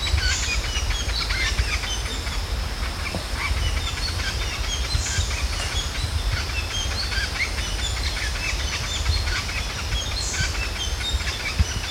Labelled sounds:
Spangled Drongo (Dicrurus bracteatus)
- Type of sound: song